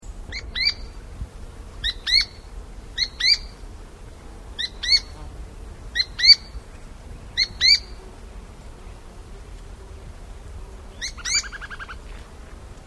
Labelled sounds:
Azara's Spinetail (Synallaxis azarae)
- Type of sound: song
- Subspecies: azarae
- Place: Corani low, Cochabamba, Bolivia
- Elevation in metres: 2500
- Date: 1992-08-28
- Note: Also different call. Two birds